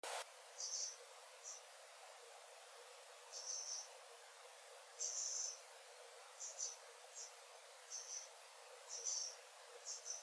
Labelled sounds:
Eurasian Wren (Troglodytes troglodytes)
- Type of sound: call
- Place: Siebentischwald, Augsburg, Bavarian Swabia, Bavaria, Germany
- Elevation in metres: 500
- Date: 2017-11-07 16:30